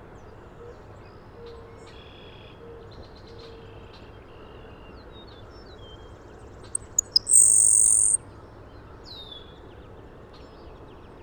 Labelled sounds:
Grasshopper Sparrow (Ammodramus savannarum)
- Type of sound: song